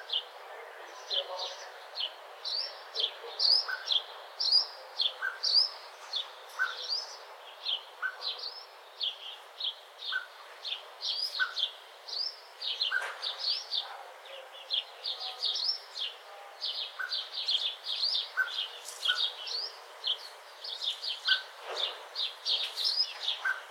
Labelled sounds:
House Sparrow (Passer domesticus)
- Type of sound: call